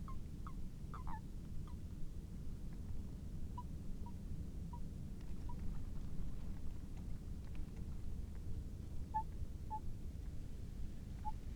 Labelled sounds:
Common Toad (Bufo bufo)
- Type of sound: advertisement call